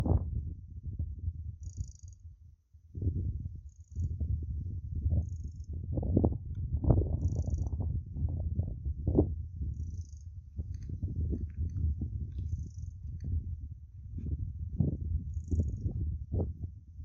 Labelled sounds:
Eurasian Wren (Troglodytes troglodytes)
- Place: Uitkerkse Polders (near Blankenberge), West-Vlaanderen, Vlaams Gewest, Belgium
- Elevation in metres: 0
- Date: 2022-10-15 09:00